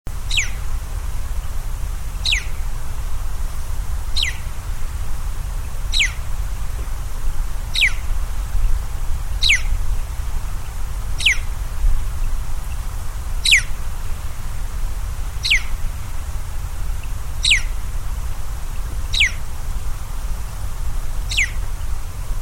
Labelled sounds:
Tawny Antpitta (Grallaria quitensis)
- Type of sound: call
- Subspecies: quitensis
- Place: La Libertad, Cañar, Ecuador
- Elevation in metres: 3400
- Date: 2002-08-11 16:20
- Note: at tree line